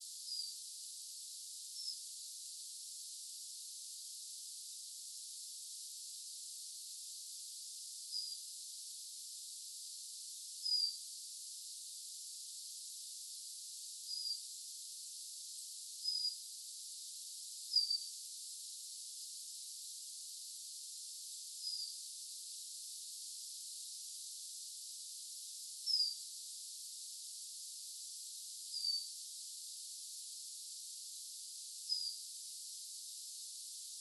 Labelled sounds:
Eurasian Siskin (Spinus spinus)
- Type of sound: call
- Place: Siebentischwald, Augsburg, Bavarian Swabia, Bavaria, Germany
- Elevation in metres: 500
- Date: 2015-01-06 12:00